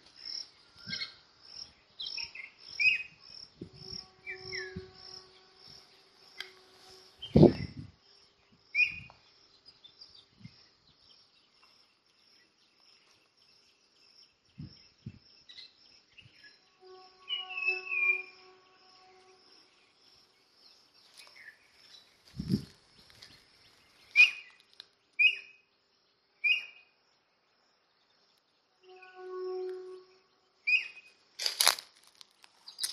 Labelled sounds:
Jacobin Cuckoo (Clamator jacobinus)
- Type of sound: song